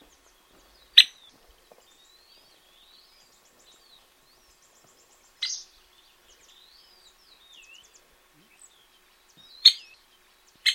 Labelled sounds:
Crimson-breasted Woodpecker (Dryobates cathpharius)
- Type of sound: call
- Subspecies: pernyii
- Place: Longcanggou, Yingjing, Sichuan, China
- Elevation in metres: 1800
- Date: 2015-06-10 09:30